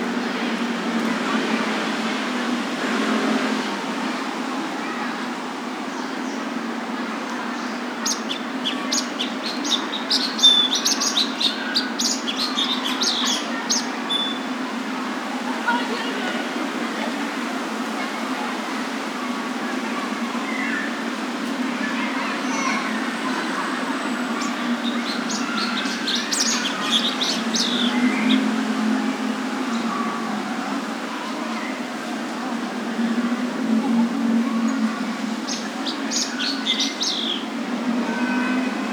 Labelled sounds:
Black Bulbul (Hypsipetes leucocephalus)
- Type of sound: song